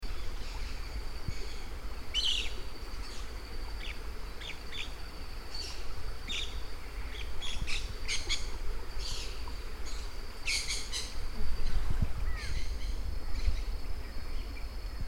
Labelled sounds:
Maroon-bellied Parakeet (Pyrrhura frontalis)
- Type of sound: call
- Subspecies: chiripepe
- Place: Forestal Belga (Cruce Caballero), San Pedro, Misiones, Argentina
- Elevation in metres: 420
- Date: 2019-10-16 10:00
- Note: BLL527-20 "AVES ARGENTINAS/AOP Inventario Fauna"